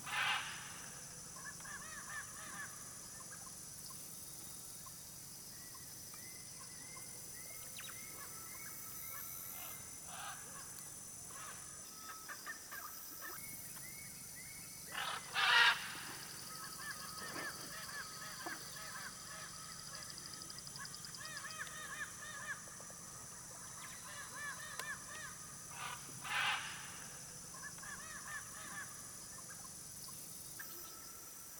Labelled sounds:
Blue-and-yellow Macaw (Ara ararauna)
- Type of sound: flight call